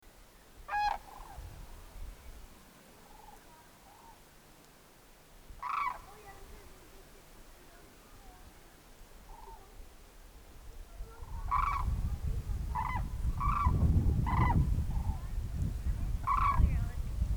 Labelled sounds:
Sandhill Crane (Antigone canadensis)
- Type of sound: call
- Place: Thurston Reservoir, Prowers County, Colorado, United States
- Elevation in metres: 1200
- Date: 2014-02-21 10:24
- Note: This is a recording of a single bird flying north, high overhead. In the background, other distant cranes are barely audible; also audible are distant human voices and a bit of wind. I believe the bird was a Lesser Sandhill Crane, but I'm not certain of that